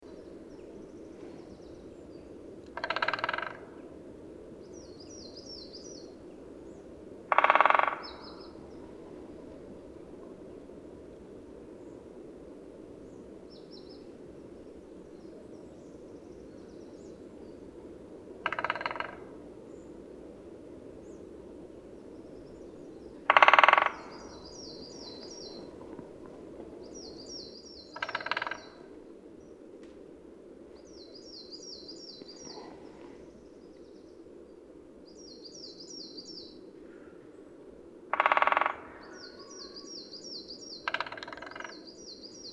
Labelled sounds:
Great Spotted Woodpecker (Dendrocopos major)
- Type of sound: drumming
- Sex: female, male
- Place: Knyszyn Forest (near Cieliczanka), Podlaskie Voivodeship, Poland
- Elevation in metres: 150
- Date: 2014-03-14 08:30